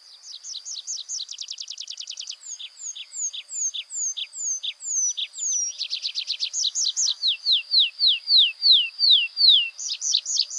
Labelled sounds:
Tree Pipit (Anthus trivialis)